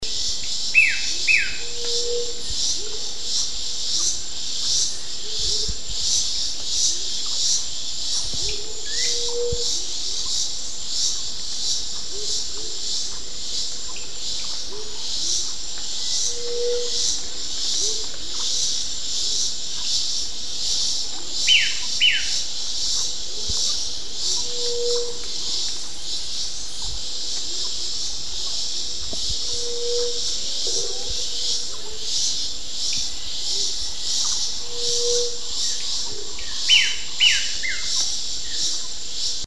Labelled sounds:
Brownish Twistwing (Cnipodectes subbrunneus)
- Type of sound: song
- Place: Esmeraldas: Cerro Mutile, San Mateo 150 m, Ecuador
- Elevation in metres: 150
- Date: 2019-04-14 07:48